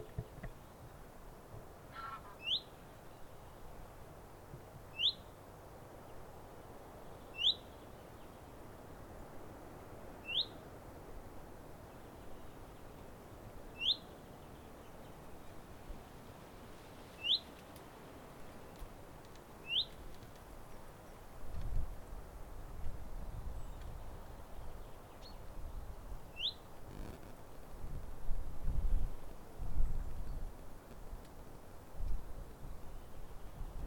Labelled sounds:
Common Chaffinch (Fringilla coelebs)
- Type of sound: call
- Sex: male
- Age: adult
- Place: Kinloch, Isle of Rum, Scotland, United Kingdom
- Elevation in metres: 10
- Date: 2021-04-05 08:55